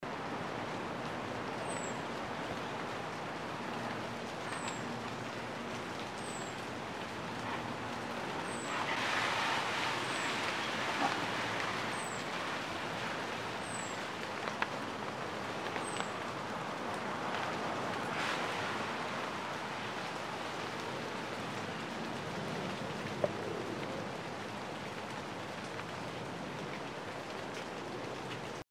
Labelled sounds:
Asian Brown Flycatcher (Muscicapa dauurica)
- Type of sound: call
- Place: Binjai Park, Singapore
- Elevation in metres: 20
- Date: 2017-11-28 18:00